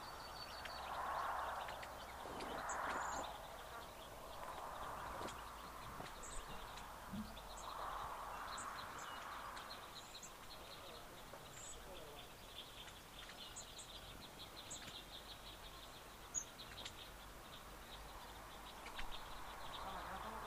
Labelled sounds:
Long-tailed Tit (Aegithalos caudatus)
- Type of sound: call